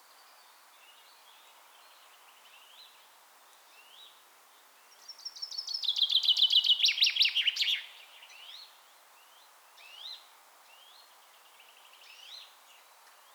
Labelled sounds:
Common Chaffinch (Fringilla coelebs)
- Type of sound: song